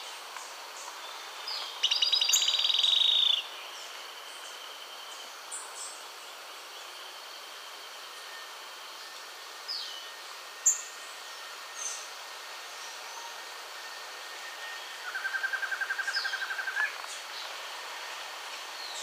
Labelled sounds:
Southern Beardless Tyrannulet (Camptostoma obsoletum)
- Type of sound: song